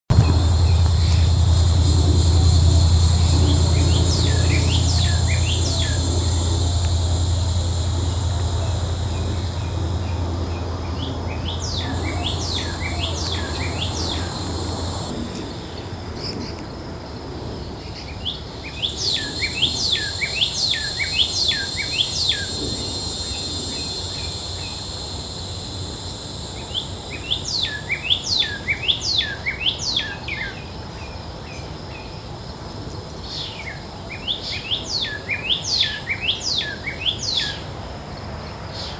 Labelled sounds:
Carolina Wren (Thryothorus ludovicianus)
- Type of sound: song
- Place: CDT United States TOS Hooks Woods, High Island, TX, United States
- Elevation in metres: 5
- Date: 2010-06-21 10:09